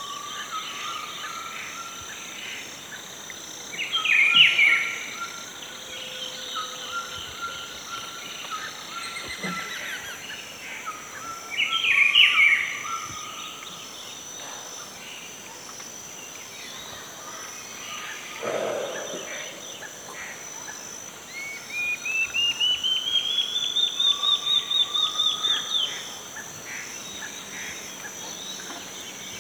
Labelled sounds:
Olivaceous Woodcreeper (Sittasomus griseicapillus)
- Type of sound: song